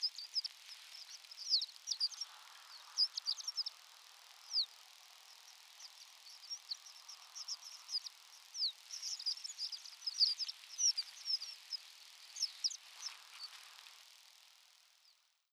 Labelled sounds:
Horned Lark (Eremophila alpestris)
- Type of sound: flight call
- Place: Jersey City, Hudson County, New Jersey, United States
- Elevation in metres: 0
- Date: 2016-02-02 10:30
- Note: 22 birds